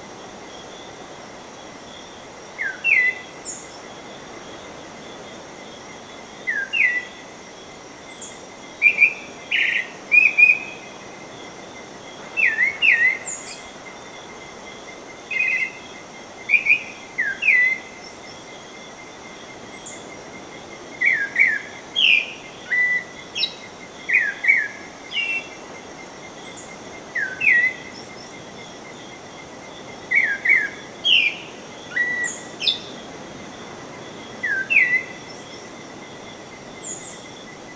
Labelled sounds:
White-chinned Thrush (Turdus aurantius)
- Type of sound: song